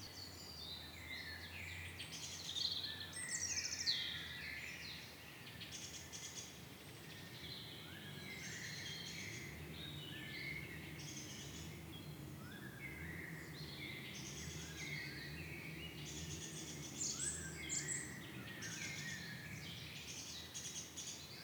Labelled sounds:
European Robin (Erithacus rubecula)
- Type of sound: song